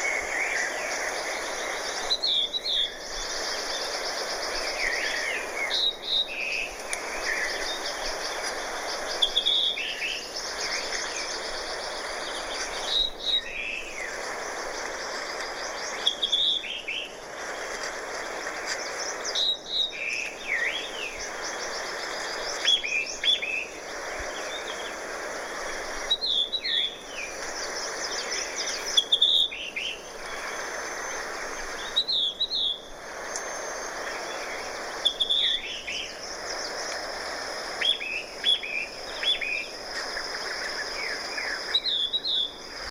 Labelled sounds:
Firethroat (Calliope pectardens)
- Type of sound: song